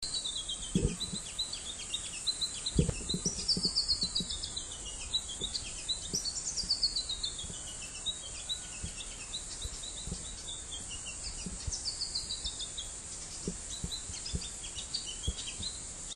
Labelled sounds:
Olive Sunbird (Cyanomitra olivacea)
- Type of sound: song
- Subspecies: changamwensis
- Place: Kaya Kinondo, coastal province, Kenya
- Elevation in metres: 10
- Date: 2011-02-03 08:00